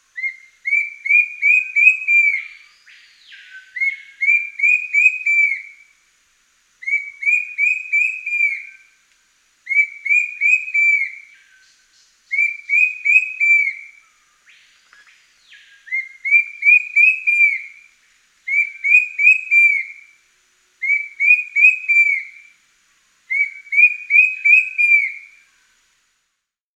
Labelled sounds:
Citron-bellied Attila (Attila citriniventris)
- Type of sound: song